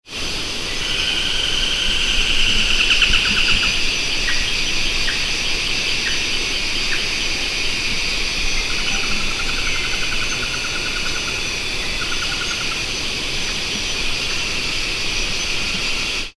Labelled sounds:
Grey-headed Woodpecker (Picus canus)
- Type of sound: song
- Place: Paya Wa camp, Alaungdaw Kathapa National Park, Myanmar
- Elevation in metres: 340
- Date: 2006-09-07 17:45
- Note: Two individuals. Score for the (first) long call